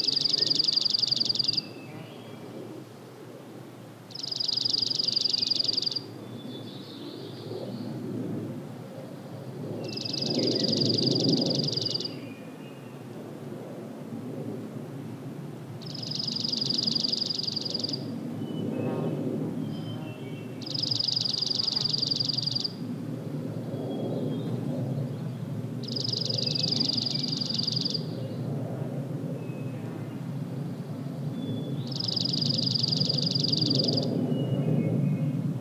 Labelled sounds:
Dark-eyed Junco (Junco hyemalis)
- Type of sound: song